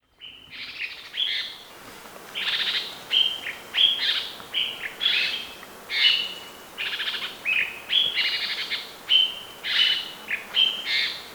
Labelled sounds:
Ashy Bulbul (Hemixos flavala)
- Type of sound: song
- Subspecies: hildebrandi
- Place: Doi Pha Hom Pok National Park (Doi Lang East), Thailand
- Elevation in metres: 1800
- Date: 2020-12-16 16:28